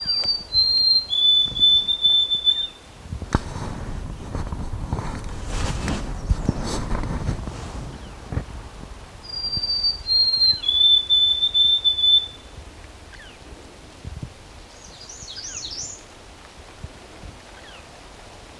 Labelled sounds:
White-throated Sparrow (Zonotrichia albicollis)
- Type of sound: song
- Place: Mackenzie, Canada